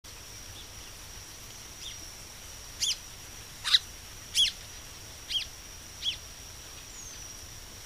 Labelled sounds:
House Sparrow (Passer domesticus)
- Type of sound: call
- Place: brazo del este, sevilla, andalucía, Spain
- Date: 2016-08-13